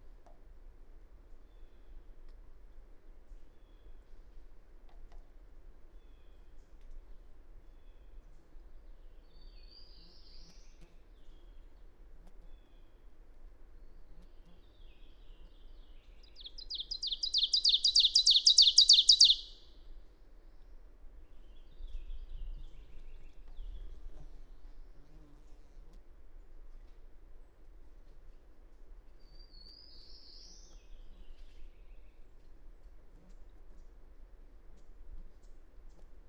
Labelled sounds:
Ovenbird (Seiurus aurocapilla)
- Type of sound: song